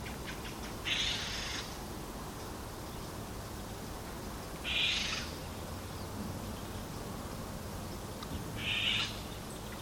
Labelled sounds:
Eurasian Golden Oriole (Oriolus oriolus)
- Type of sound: call, song
- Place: Outeiro Seco (near Chaves), Chaves, Vila Real, Portugal
- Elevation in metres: 360
- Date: 2017-08-16 08:00